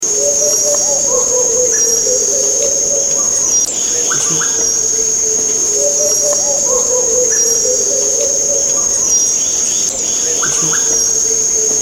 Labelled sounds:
Bay Coucal (Centropus celebensis)
- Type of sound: song
- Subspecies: celebensis
- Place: Dumoga Bone National Park, Sulawesi, Indonesia
- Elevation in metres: 1300
- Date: 1989-07-20 07:00